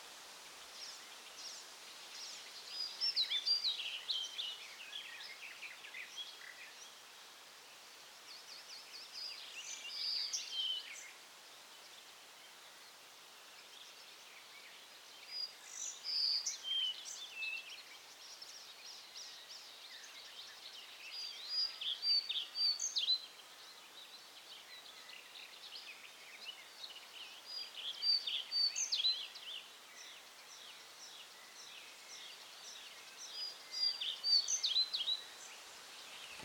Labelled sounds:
European Pied Flycatcher (Ficedula hypoleuca)